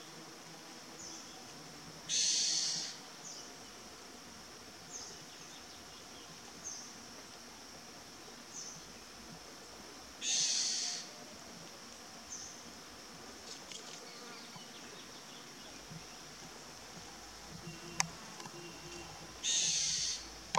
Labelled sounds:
Maroon Oriole (Oriolus traillii)
- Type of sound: call
- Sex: female
- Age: adult
- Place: latpanchar, Darjeeling, West Bengal, India
- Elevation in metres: 1000
- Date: 2019-12-03 14:00